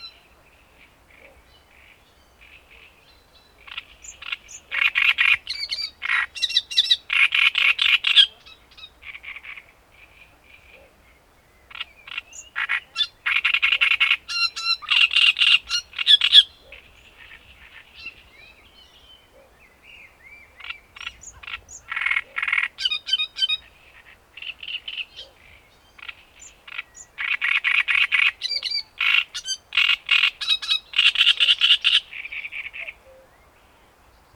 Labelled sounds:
Great Reed Warbler (Acrocephalus arundinaceus)
- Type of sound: song